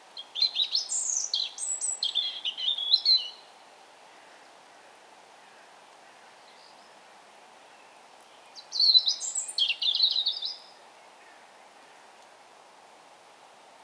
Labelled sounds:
European Robin (Erithacus rubecula)
- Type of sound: song